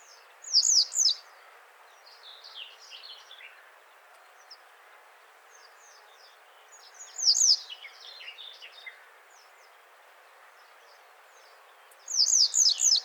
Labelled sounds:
Western Yellow Wagtail (Motacilla flava)
- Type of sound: song